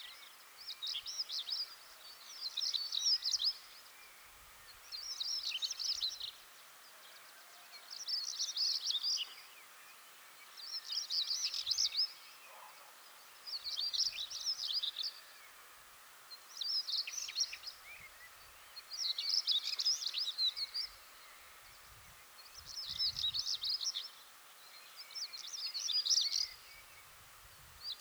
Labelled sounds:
European Stonechat (Saxicola rubicola)
- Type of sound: song